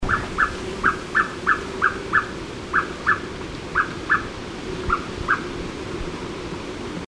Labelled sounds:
Blackish Tapaculo (Scytalopus latrans)
- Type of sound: song
- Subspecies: latrans
- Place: Carchi: Cerro Mongus, Ecuador
- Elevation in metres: 3300
- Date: 1992-03-14